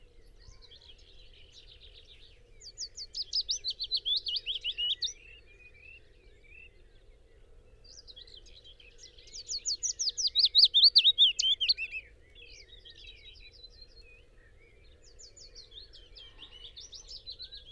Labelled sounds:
Willow Warbler (Phylloscopus trochilus)
- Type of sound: song
- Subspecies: trochilus
- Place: Ryedale District, (near Helperthorpe), North Yorkshire, England, United Kingdom
- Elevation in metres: 80
- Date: 2019-05-15 05:30